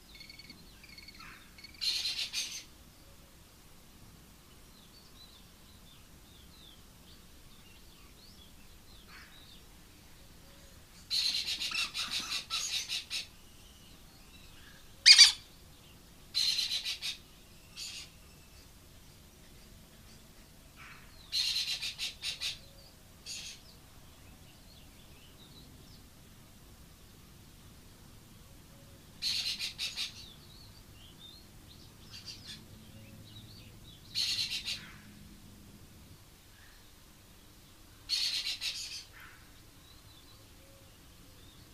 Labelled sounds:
Lesser Kestrel (Falco naumanni)